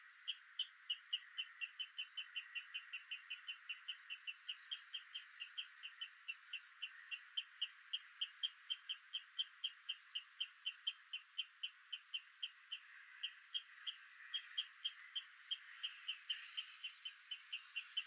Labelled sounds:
Water Rail (Rallus aquaticus)
- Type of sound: call
- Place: Escalquens, Haute-Garonne, Occitanie, France
- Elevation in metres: 140
- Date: 2019-02-27 17:15